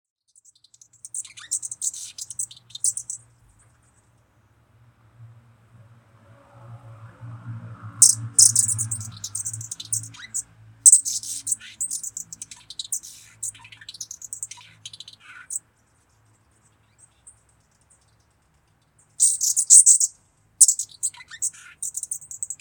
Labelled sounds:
Sparkling Violetear (Colibri coruscans)
- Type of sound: song
- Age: adult
- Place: Quito, Distrito Metropolitano de Quito, Pichincha, Ecuador
- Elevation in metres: 2800
- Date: 2020-05-30 10:30